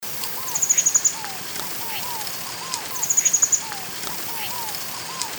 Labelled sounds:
Ferruginous Pygmy Owl (Glaucidium brasilianum)
- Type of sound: chamado
- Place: Fazendas, Sobral-CE, Ceará, Brazil
- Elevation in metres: 75
- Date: 2017-05-01 10:00
- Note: habitat:Caatinga; recorder:Sony PCM-M10; microphone:Não; volume setting:8.; weather:Ensolarado